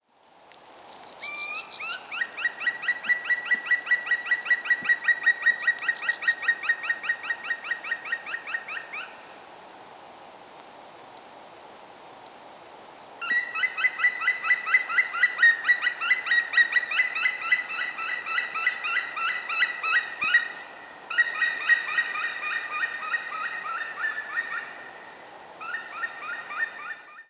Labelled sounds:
Black Woodpecker (Dryocopus martius)
- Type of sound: alarm call, call
- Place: Kärevere, Tartu, Tartu maakond, Estonia
- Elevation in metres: 60
- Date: 2020-03-20 10:00